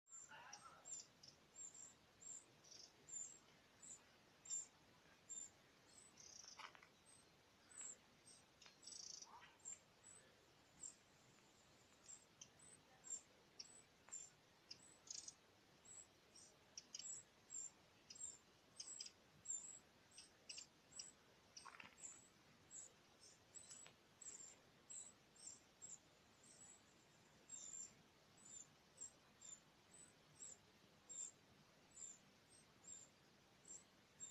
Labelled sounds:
Eurasian Wren (Troglodytes troglodytes)
- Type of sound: Juveniles
- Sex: male
- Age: juvenile
- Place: Saint-Quay-Portrieux, Côtes-d'Armor, Bretagne, France
- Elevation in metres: 40
- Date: 2017-06-13 18:54
- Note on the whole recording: (Aussi) Pie bavarde (Pica pica) · flight call Pigeon ramier (Columba palumbus) · song Roitelet à triple bandeau (Regulus ignicapilla) · song